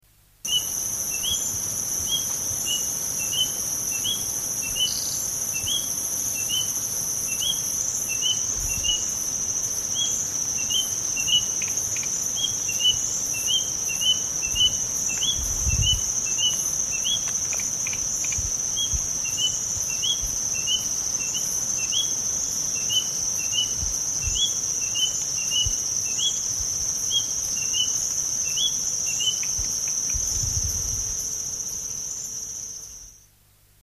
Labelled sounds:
White-starred Robin (Pogonocichla stellata)
- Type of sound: song
- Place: Ndundulu, Udzungwa Mts, Iringa Region, Tanzania